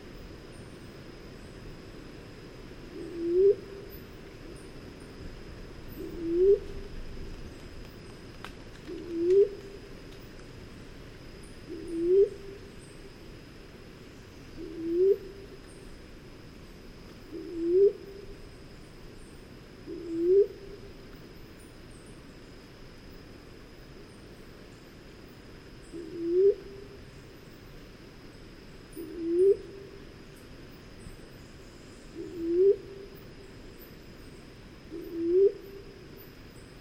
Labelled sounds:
Red-eared Fruit Dove (Ptilinopus fischeri)
- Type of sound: song